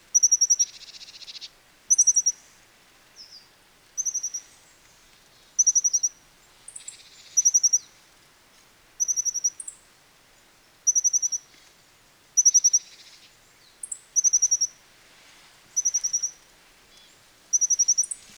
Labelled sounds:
Japanese Accentor (Prunella rubida)
- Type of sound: call